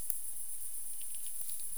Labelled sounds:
Brown Long-eared Bat (Plecotus auritus)
- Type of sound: social call
- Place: Arrondissement Sint-Niklaas (near Stekene), East Flanders, Flanders, Belgium
- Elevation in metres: 20
- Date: 2023-07-16 23:13
- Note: Social calls and echolocation